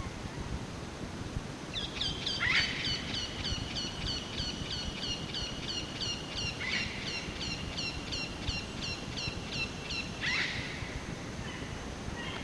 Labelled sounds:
Eclectus Parrot (Eclectus roratus)
- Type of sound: call